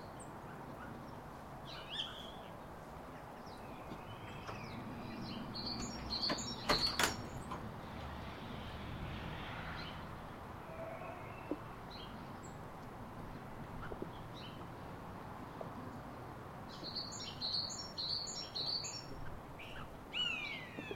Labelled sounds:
Common Starling (Sturnus vulgaris)
- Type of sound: song